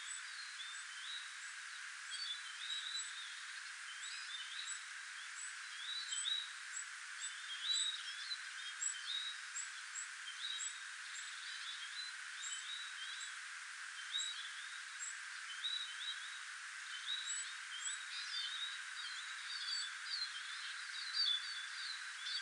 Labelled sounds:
Eurasian Siskin (Spinus spinus)